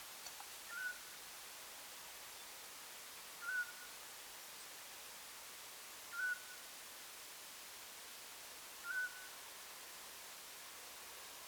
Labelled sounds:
Eurasian Scops Owl (Otus scops)
- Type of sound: song
- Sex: male
- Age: adult
- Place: Kreisfreie Stadt Bielefeld (near Bielefeld), Detmold, Nordrhein-Westfalen, Germany
- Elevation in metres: 80
- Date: 2021-06-07 23:12
- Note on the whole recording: Amplified from the recording made with an Audiomoth 1.1.0